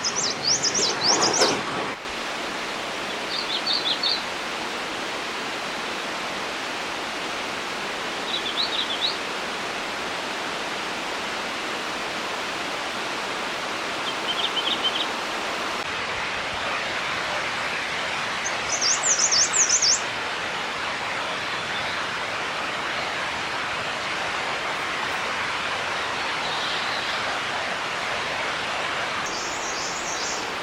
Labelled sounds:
Blyth's Leaf Warbler (Phylloscopus reguloides)
- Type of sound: song